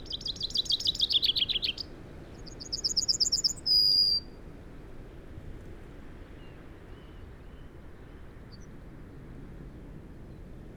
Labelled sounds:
Yellowhammer (Emberiza citrinella)
- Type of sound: song